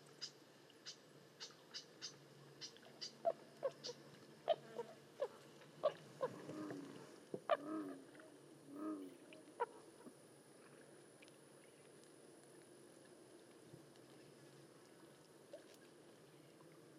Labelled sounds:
Pied-billed Grebe (Podilymbus podiceps)